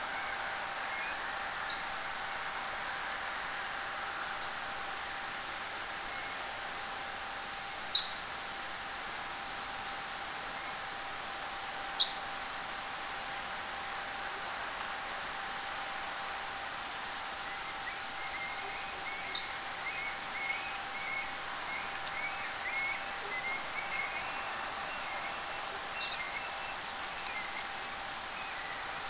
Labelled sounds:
Ortolan Bunting (Emberiza hortulana)
- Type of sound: nocturnal flight call
- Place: Saint-Vincent-sur-Jard, Vendée, Pays de la Loire, France
- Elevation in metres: 10
- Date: 2020-09-12 04:54